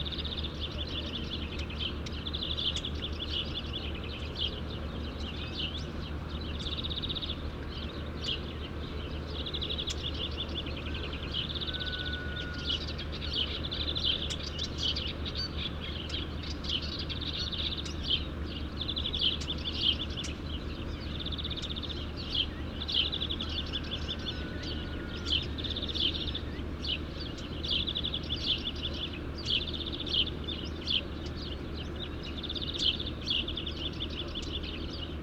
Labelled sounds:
Eastern Olivaceous Warbler (Iduna pallida)
- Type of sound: song